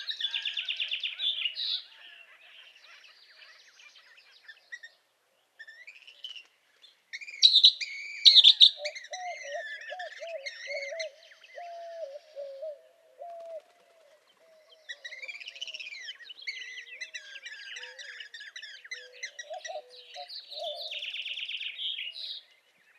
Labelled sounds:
Thick-billed Kingbird (Tyrannus crassirostris)
- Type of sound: call